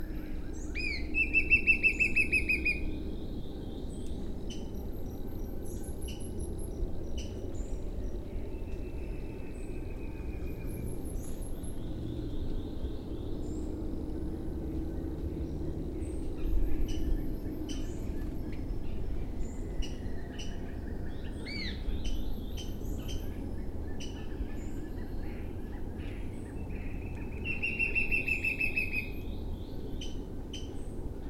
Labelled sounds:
East Amazonian Fire-eye (Pyriglena leuconota)
- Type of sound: call
- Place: Tapirapé Aquirí National Forest, Brazil
- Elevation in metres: 220
- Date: 2021-08-10 07:30